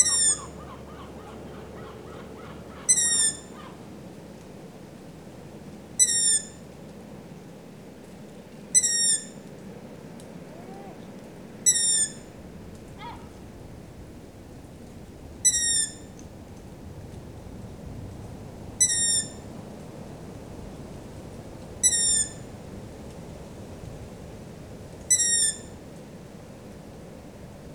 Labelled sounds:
Long-eared Owl (Asio otus)